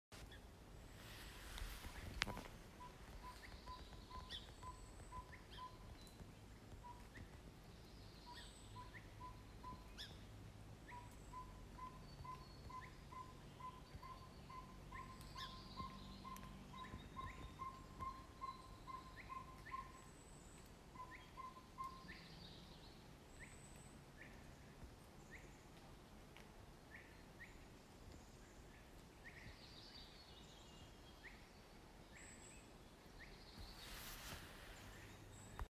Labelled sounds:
Northern Saw-whet Owl (Aegolius acadicus)
- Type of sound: call, song
- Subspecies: acadicus
- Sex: male
- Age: adult
- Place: Nehalem, Tillamook County, Oregon, United States
- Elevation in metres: 10
- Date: 2020-05-14 17:00
- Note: This individual first heard on 10 May 2020 tooting in response to my Northern Pygmy-owl whistles, at ~1600 hrs. I saw the bird three days later (13 May), then returned to record him on 14 May. High up in alder trees in rather dense mixed alder/evergreen forests at edge of Nehalem Bay along the "Tohl Road dyke" trail. Steller's Jays arrived as he was calling as well as scolding Am. Robins, so I ceased recording